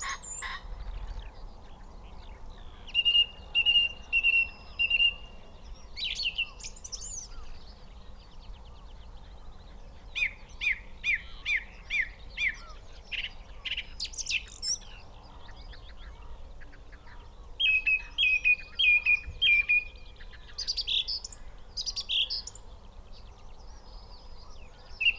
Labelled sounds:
Song Thrush (Turdus philomelos)
- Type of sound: song